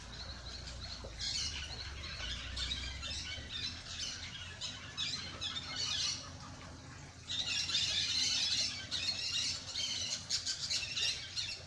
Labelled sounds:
Orange-chinned Parakeet (Brotogeris jugularis)
- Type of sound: song
- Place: El Valle de Antón, Coclé Province, Panama
- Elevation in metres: 600
- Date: 2019-11-12 11:56
- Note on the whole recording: Some creek noise